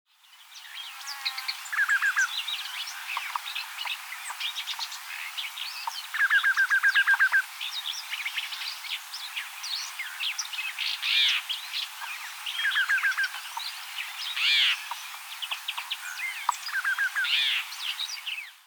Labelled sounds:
Bare-eyed Thrush (Turdus tephronotus)
- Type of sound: call
- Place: Tsavo West National Park, Kenya
- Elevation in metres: 650
- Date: 2017-04-03 09:30
- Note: All my recordings of this species on this location/time are the same bird